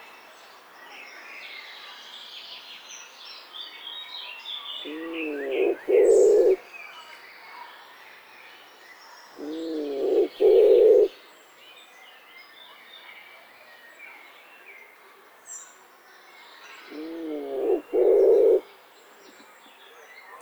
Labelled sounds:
Common Wood Pigeon (Columba palumbus)
- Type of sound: call